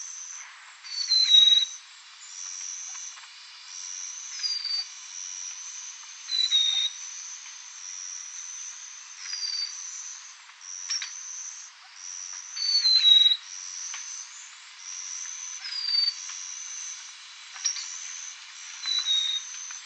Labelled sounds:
Little Slaty Flycatcher (Ficedula basilanica)
- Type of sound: song
- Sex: male
- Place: PICOP, Bislig, Mindanao, Philippines
- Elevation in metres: 160
- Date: 2016-05-30 11:00